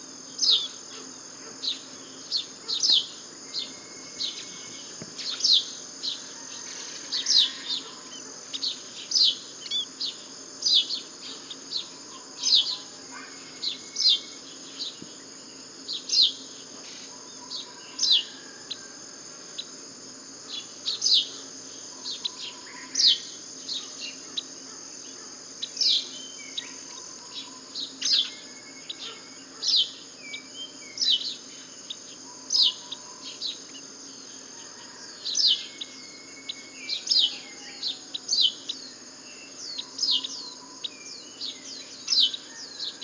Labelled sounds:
Eurasian Tree Sparrow (Passer montanus)
- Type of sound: call
- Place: Jiji Township, Taiwan
- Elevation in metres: 260
- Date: 2020-09-29 08:00